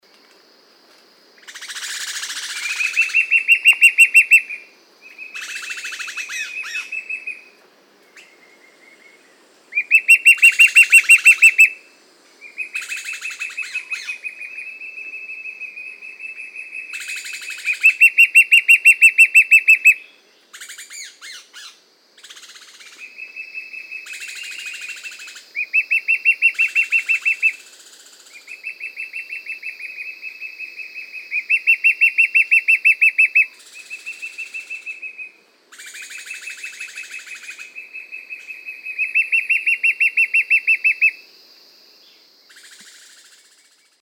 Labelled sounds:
East Amazonian Fire-eye (Pyriglena leuconota)
- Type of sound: call, song
- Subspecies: pernambucensis
- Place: Brazil Estação Ecológica de Murici, Alagoas, Brazil
- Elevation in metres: 550
- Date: 2004-03-19 10:54